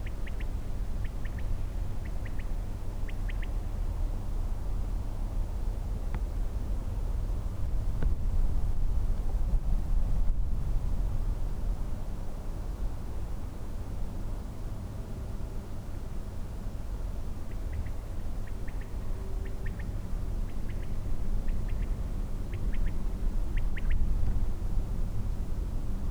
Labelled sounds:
Common Quail (Coturnix coturnix)
- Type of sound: nocturnal flight call